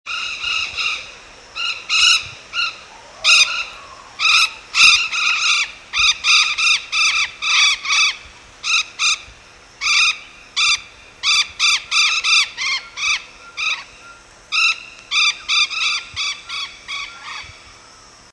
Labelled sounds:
Golden Parakeet (Guaruba guarouba)
- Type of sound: flight call
- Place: Belo Monte, left bank of Rio Xingu, Pará, Brazil
- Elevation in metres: 100
- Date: 2008-06-22 16:30
- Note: a flock of about 12